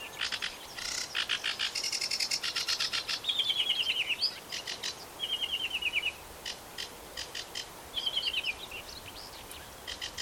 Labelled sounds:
Sedge Warbler (Acrocephalus schoenobaenus)
- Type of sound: song